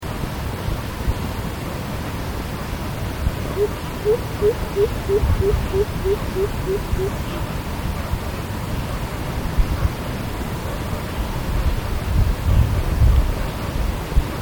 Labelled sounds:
Kai Coucal (Centropus spilopterus)
- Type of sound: song
- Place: Taman Anggrek, Kai Kecil, Indonesia
- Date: 1994-04-25 10:25